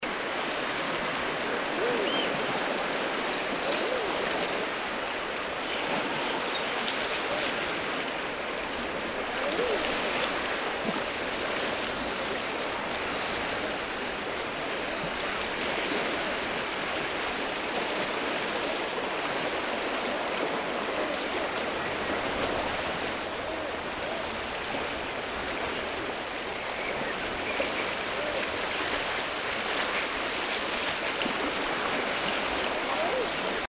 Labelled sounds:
Common Eider (Somateria mollissima)
- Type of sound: call
- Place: West Wemyss, Fife, Scotland, United Kingdom
- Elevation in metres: 0
- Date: 2013-05-10 18:00
- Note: Several birds at the edge of the water near some rocks